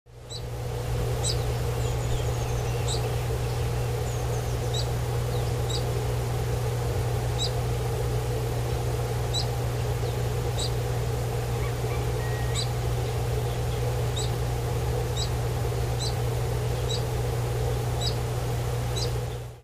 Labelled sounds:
Magnolia Warbler (Setophaga magnolia)
- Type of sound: call
- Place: Lamanai Outpost Lodge, Belize
- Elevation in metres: 20
- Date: 2011-03-31